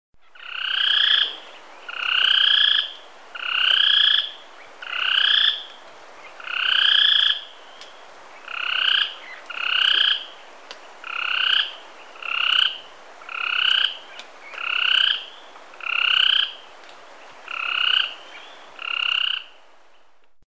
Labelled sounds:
Spillmann's Tapaculo (Scytalopus spillmanni)
- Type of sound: song
- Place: Pichincha: Tandayapa ridge 3 km SSW Tandayapa, Ecuador
- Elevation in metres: 2300